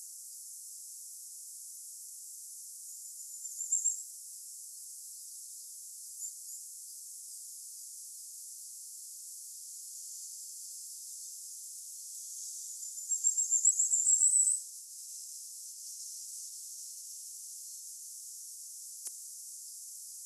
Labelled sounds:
Common Firecrest (Regulus ignicapilla)